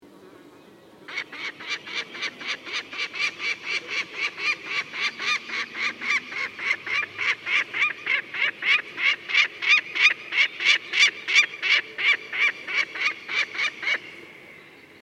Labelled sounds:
Peregrine Falcon (Falco peregrinus)
- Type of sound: alarm call
- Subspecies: peregrinus
- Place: National park Gory Stolowe, Poland
- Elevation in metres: 630
- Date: 2009-06-15 20:00
- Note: Alarm call of female near nest